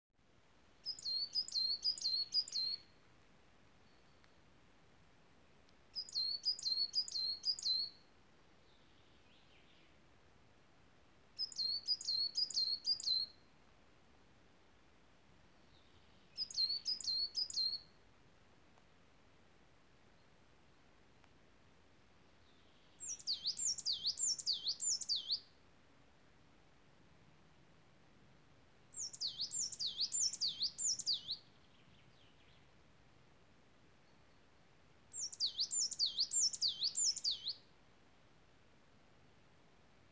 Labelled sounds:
Coal Tit (Periparus ater)
- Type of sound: song
- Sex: male
- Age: adult
- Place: Chorges, Hautes-Alpes, Provence-Alpes-Côte d'Azur, France
- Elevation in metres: 1300
- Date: 2021-04-15 10:30